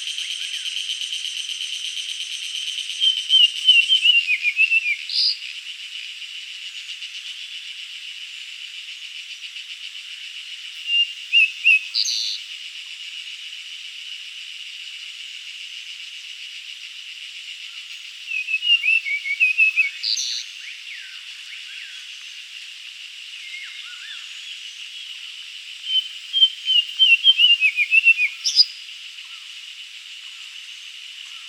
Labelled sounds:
Pale Blue Flycatcher (Cyornis unicolor)
- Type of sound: song